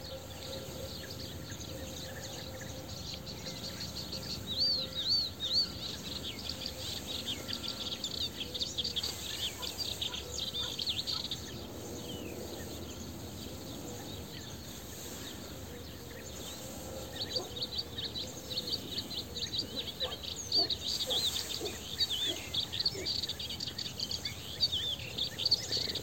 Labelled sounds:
Sardinian Warbler (Curruca melanocephala)
- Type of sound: song
- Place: Cuenca Alta del Manzanares (near Colmenar Viejo), Madrid, Comunidad de Madrid, Spain
- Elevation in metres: 1000
- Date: 2020-05-04 9:07
- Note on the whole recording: Grabado en amplias praderas de pasto. Grabación amplificada